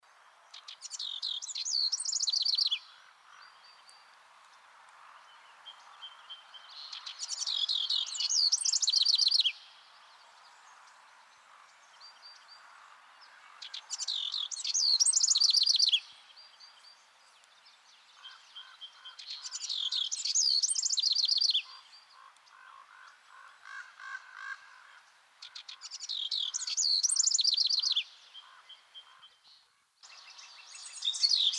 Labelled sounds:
House Wren (Troglodytes aedon)
- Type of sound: song
- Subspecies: parkmanii
- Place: Old Mission Dam, San Diego River, San Diego County, United States
- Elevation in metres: 100
- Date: 1997-03-17